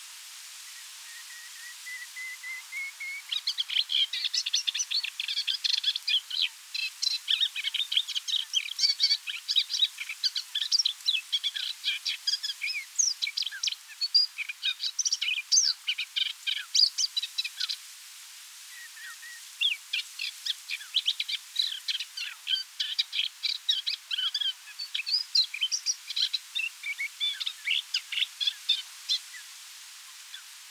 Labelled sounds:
Moustached Warbler (Acrocephalus melanopogon)
- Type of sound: song
- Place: Arrondissement de Montpellier (near Mireval), Hérault, Occitanie, France
- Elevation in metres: 0
- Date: 2024-03-04 10:00